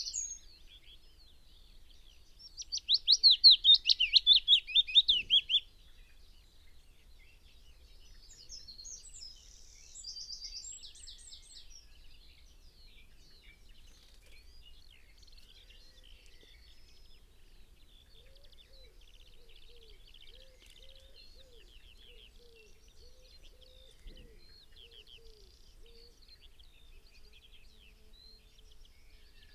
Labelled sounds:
Willow Warbler (Phylloscopus trochilus)
- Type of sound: song
- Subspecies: trochilus
- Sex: male
- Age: adult
- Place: Ryedale District (near West Lutton), North Yorkshire, England, United Kingdom
- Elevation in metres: 100
- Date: 2020-06-15 07:24